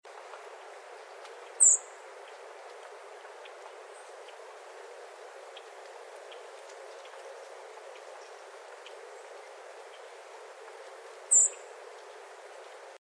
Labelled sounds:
White-throated Sparrow (Zonotrichia albicollis)
- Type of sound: flight call
- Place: Huntingdon Valley, PA, United States
- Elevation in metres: 50
- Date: 2009-02-17